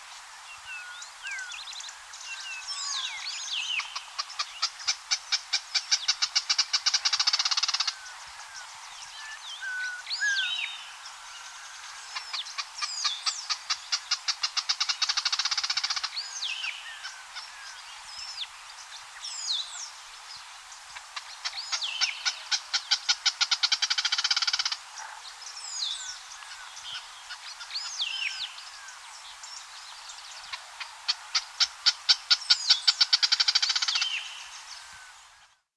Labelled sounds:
Rufous-necked Foliage-gleaner (Syndactyla ruficollis)
- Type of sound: song